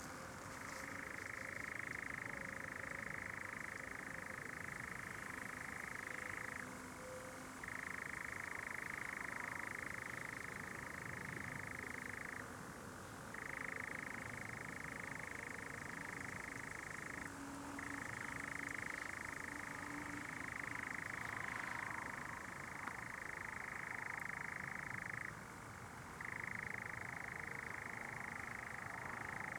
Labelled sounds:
European Nightjar (Caprimulgus europaeus)
- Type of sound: song
- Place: Treekerpunt (near Leusden), Leusden, Utrecht, Netherlands
- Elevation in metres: 13
- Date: 2020-06-02 22:48
- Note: Olympus LS12 with 2 Primo EM172 mics. Recorded at a small heathland area with both pine and deciduous trees (e.g. birch, oak)